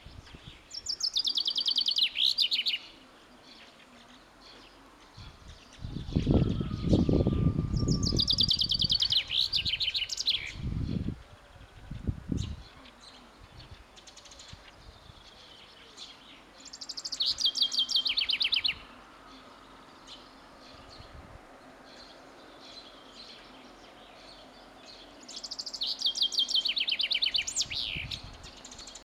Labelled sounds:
Common Chaffinch (Fringilla coelebs)
- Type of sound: song